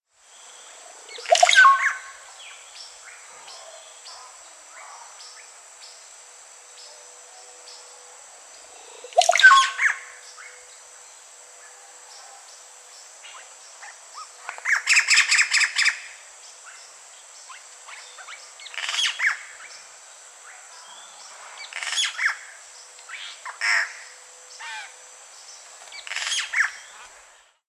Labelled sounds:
Russet-backed Oropendola (Psarocolius angustifrons)
- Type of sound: song
- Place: Pantiacolla Lodge, Madre de Dios, Peru
- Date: 2009-07-28 13:00
- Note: ID certainty 100%. (Archiv. tape 546 side A track 17 seq. A)